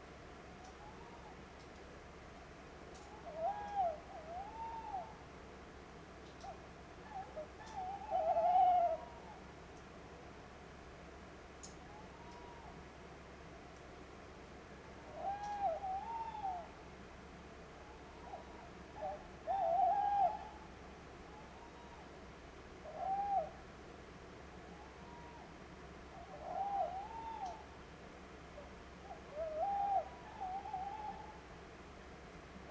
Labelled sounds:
Tawny Owl (Strix aluco)
- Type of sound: song